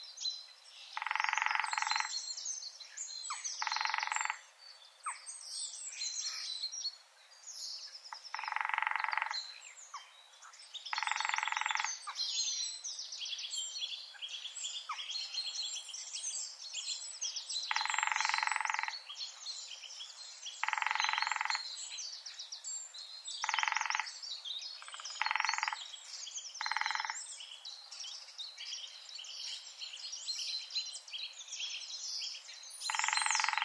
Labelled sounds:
Lesser Spotted Woodpecker (Dryobates minor)
- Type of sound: drumming